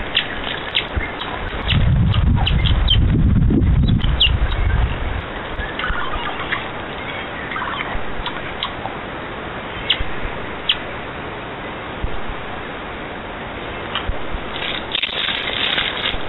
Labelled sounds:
Buffy Hummingbird (Leucippus fallax)
- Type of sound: song